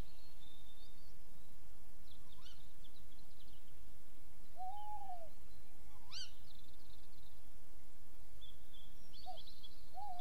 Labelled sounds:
Tawny Owl (Strix aluco)
- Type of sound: call